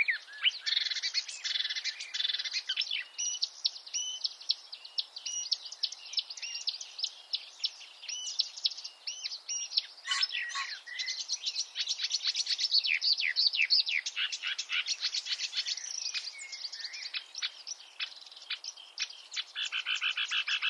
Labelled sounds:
Marsh Warbler (Acrocephalus palustris)
- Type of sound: song